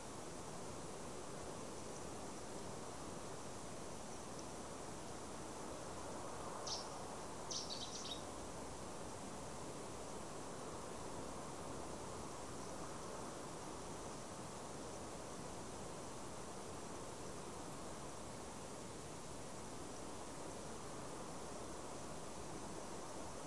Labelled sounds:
Cetti's Warbler (Cettia cetti)
- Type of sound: song